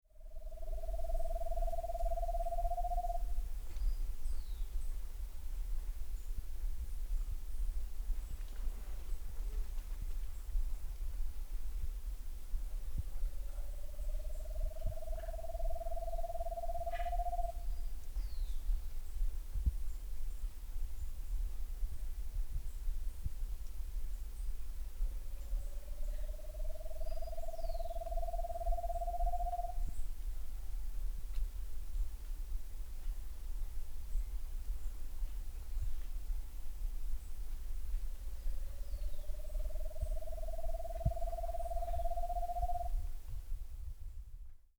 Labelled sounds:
Undulated Antpitta (Grallaria squamigera)
- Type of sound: song?
- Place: Above Leimebamba, Amazonas dept., Peru
- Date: 2008-11-11 17:00